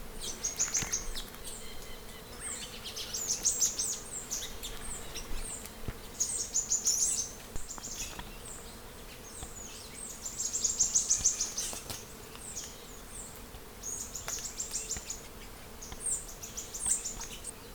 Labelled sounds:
Streaked Xenops (Xenops rutilans)
- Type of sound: song
- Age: adult
- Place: Estreito, Maranhão Fazenda Monte pio, Brazil
- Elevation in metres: 240
- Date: 2023-07-09 11:44
- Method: in the hand